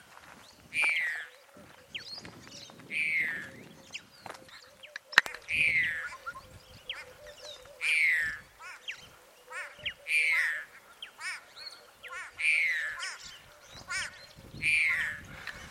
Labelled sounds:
Slate-colored Boubou (Laniarius funebris)
- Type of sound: song
- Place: Melka Ghebdu, Amhara, Ethiopia
- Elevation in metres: 1300
- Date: 2018-11-28 10:00